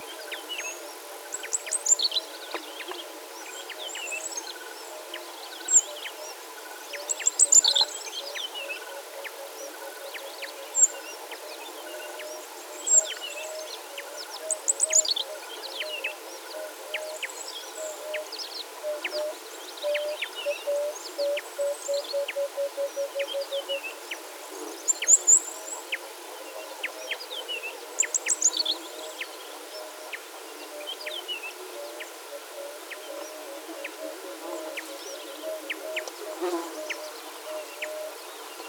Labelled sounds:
Pink-breasted Lark (Calendulauda poecilosterna)
- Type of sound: song
- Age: adult
- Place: Near Kilaguni, Tsavo West National Park, Taita-Taveta County, Kenya
- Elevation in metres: 850
- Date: 2018-06-21 07:52
- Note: Bird singing from top of bush, about 2 metres. Song not well distinguished from other bird sounds. Recording extracted from camera video. Amplified and high pass filter applied using Audacity